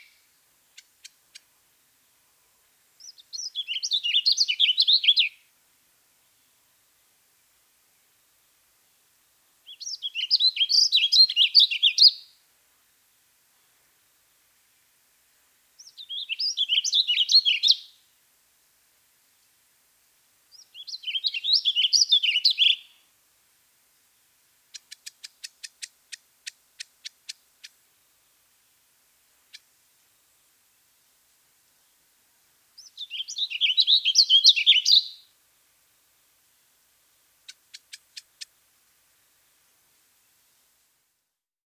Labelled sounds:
Warbling Vireo (Vireo gilvus)